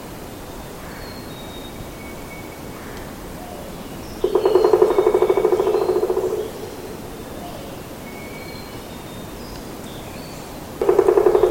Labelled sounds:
Pileated Woodpecker (Dryocopus pileatus)
- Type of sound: drumming